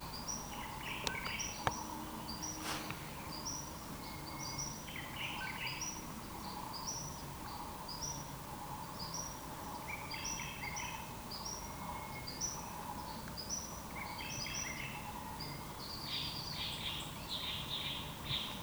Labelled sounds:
Plain Flowerpecker (Dicaeum minullum)
- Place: Taiwan, Nantou County, Taiwan Province
- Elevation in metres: 750
- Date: 2021-03-18 08:00